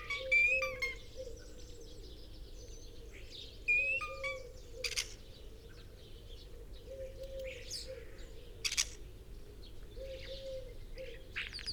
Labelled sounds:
Common Starling (Sturnus vulgaris)